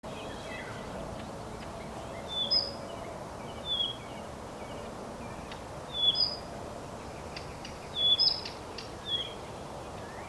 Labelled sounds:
Blyth's Reed Warbler (Acrocephalus dumetorum)
- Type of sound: call, song, call-song
- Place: Cheboksary, gorod Cheboksary, Chuvashia, Russian Federation
- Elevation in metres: 150
- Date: 2015-05-31 08:00